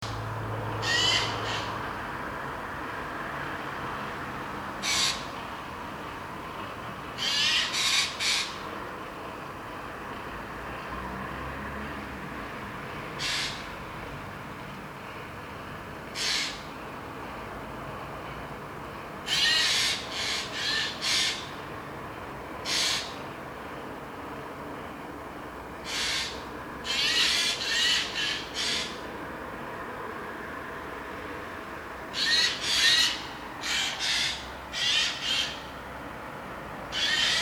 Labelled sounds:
Eurasian Jay (Garrulus glandarius)
- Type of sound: call
- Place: Brno, Brno-City District, South Moravian Region, Czech Republic
- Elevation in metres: 5
- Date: 2013-06-10 11:00